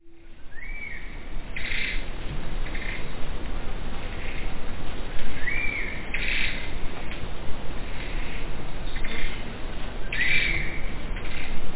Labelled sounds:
Black Hawk-Eagle (Spizaetus tyrannus)
- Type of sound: song
- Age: adult
- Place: Hamadryade Lodge, Via Misahualli. Puerto Misahuallí 150155 Ecuador, Ecuador
- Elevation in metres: 460
- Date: 2022-09-22 11:00
- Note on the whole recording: Soaring